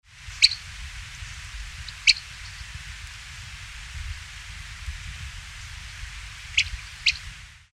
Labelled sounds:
Rufous-banded Miner (Geositta rufipennis)
- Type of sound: call
- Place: RP Diamante-General Alvarado, Mendoza, Argentina
- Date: 2007-02-21